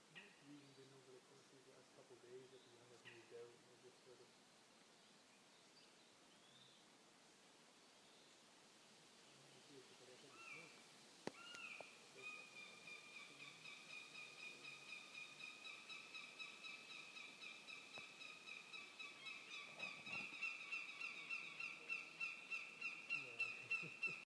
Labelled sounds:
Northern Goshawk (Accipiter gentilis)
- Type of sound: call